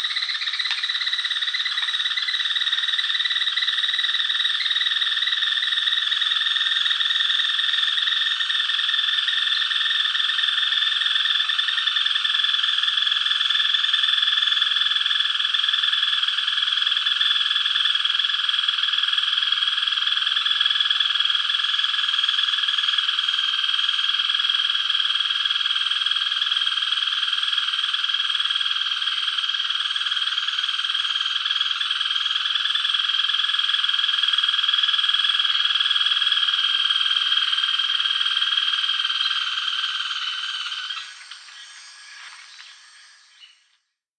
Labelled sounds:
Chestnut-winged Hookbill (Ancistrops strigilatus)
- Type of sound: song